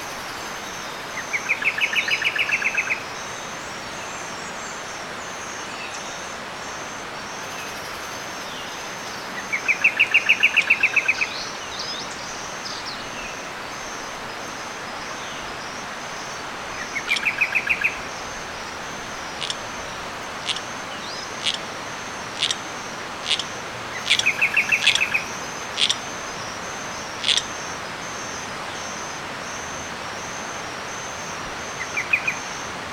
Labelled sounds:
Dusky Antbird (Cercomacroides tyrannina)
- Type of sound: song